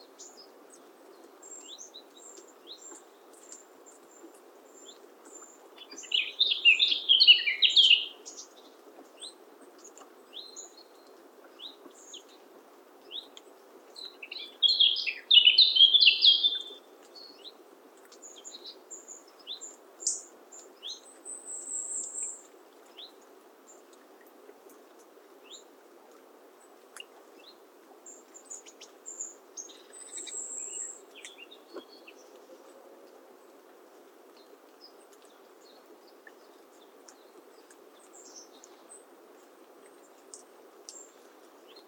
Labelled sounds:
Common Firecrest (Regulus ignicapilla)